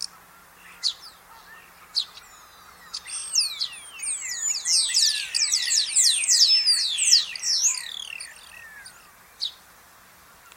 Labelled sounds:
Spotless Starling (Sturnus unicolor)
- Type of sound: song, flock
- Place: Praia Dona Ana (near Lagos), Faro, Portugal
- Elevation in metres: 0
- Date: 2022-08-19 10:05